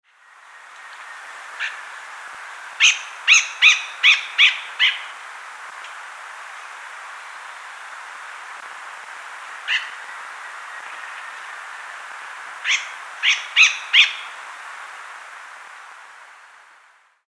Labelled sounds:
Grey-hooded Flycatcher (Mionectes rufiventris)
- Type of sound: song
- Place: PN Iguazu-Macuco, Misiones, Argentina
- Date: 1998-07-15